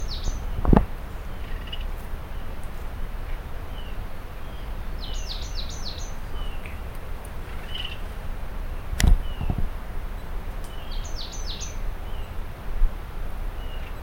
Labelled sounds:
White-browed Crombec (Sylvietta leucophrys)
- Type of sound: call
- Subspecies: leucophrys
- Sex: male
- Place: Castle Lodge Mount Kenya, Kenya
- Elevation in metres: 2100
- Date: 2023-04-03 17:30